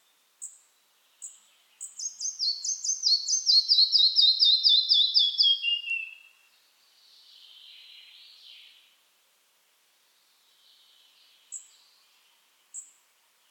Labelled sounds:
Red-breasted Flycatcher (Ficedula parva)
- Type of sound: song